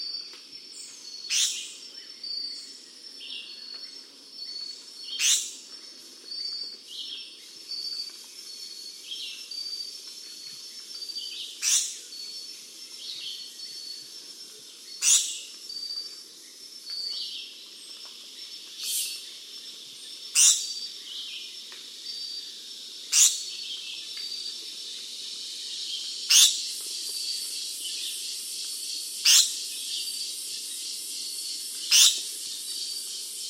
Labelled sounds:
Black-cheeked Gnateater (Conopophaga melanops)
- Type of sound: call
- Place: Murici Serra de Ouro, Alagoas, Brazil
- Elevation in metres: 480
- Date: 2017-03-10 07:00